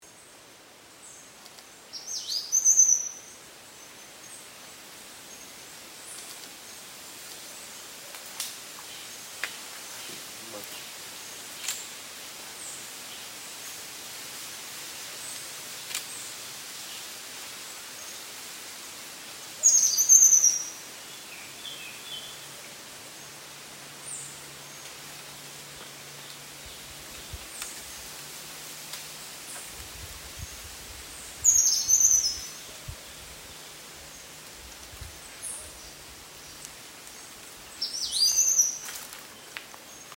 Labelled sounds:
Jamaican Elaenia (Myiopagis cotta)
- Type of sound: call, song
- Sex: female, male
- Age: adult
- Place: San San Police Station road, Drapers, Portland Parish, Jamaica
- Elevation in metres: 60
- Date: 2024-02-13 09:30
- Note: About 15m away in lowland rainforest